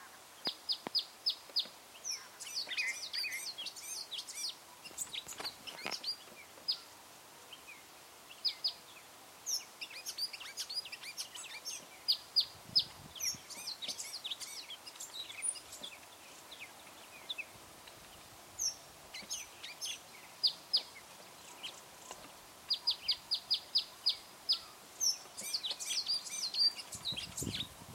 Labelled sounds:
Malachite Sunbird (Nectarinia famosa)
- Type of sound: song
- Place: Grahamstown, Western District, Eastern Cape, South Africa
- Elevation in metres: 600
- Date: 2016-06-25 16:00
- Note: A male seen singing from the top of a bush in mid winter